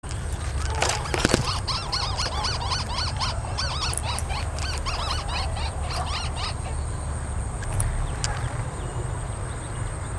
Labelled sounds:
White-browed Crake (Poliolimnas cinereus)
- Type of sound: call
- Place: Ninh Phước, Ninh Thuận, Vietnam
- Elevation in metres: 30
- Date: 2016-01-09 09:30